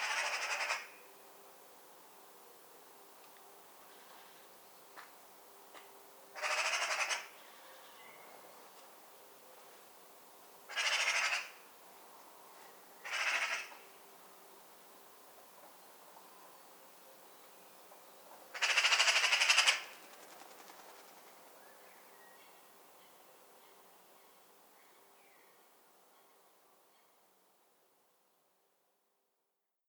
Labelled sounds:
Eurasian Magpie (Pica pica)
- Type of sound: call